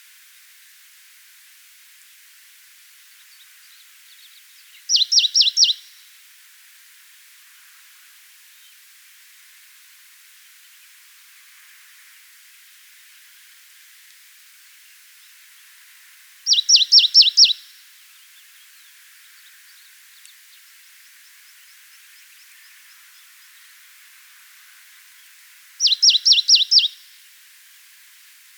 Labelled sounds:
Dusky Warbler (Phylloscopus fuscatus)
- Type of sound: song